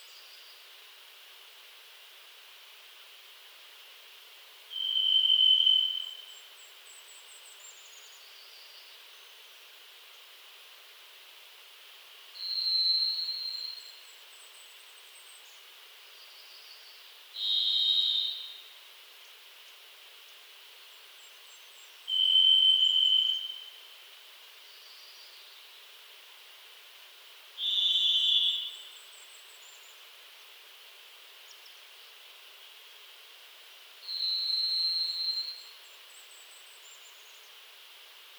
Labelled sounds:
Varied Thrush (Ixoreus naevius)
- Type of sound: song